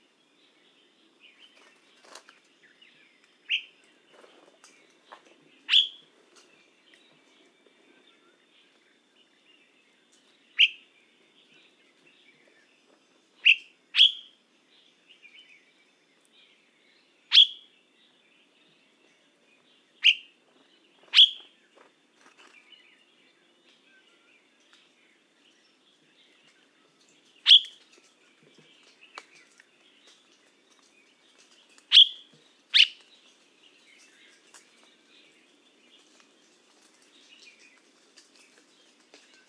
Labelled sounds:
Chestnut Bulbul (Hemixos castanonotus)
- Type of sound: call